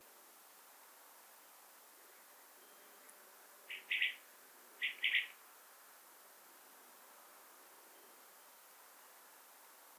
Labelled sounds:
Common Quail (Coturnix coturnix)
- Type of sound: flight call, nocturnal flight call
- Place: Ida Gerhard, Netherlands
- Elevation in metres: 10
- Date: 2021-05-25 02:22